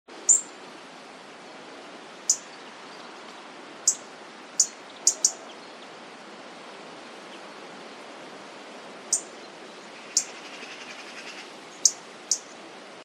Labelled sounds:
European Robin (Erithacus rubecula)
- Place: Uitkerkse Polders (near Blankenberge), West-Vlaanderen, Vlaams Gewest, Belgium
- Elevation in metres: 0
- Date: 2022-10-15 09:00